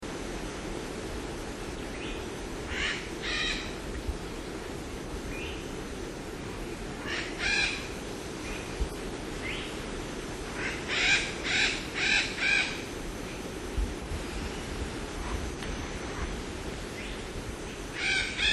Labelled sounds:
Red-shouldered Macaw (Diopsittaca nobilis)
- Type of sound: call, flight call
- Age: adult
- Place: Fazenda Bananeiras, Estação Ecológica de Murici, State of Alagoas, Brazil
- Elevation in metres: 550
- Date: 2010-10-11 08:00